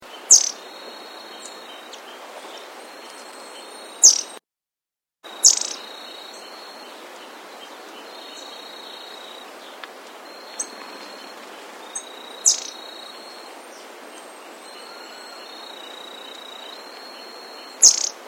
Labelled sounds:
Cinnamon Flycatcher (Pyrrhomyias cinnamomeus)
- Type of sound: call
- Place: Old road Cochabamba - Villa Tunari; Carrasco NP, Cochabamba, Bolivia
- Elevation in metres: 450
- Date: 1997-10-01 17:15
- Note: At 2070 m